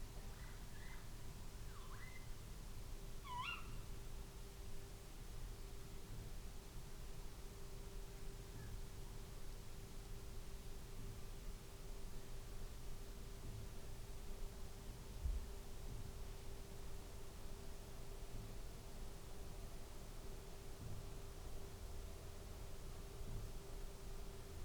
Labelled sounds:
Tawny Owl (Strix aluco)
- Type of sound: call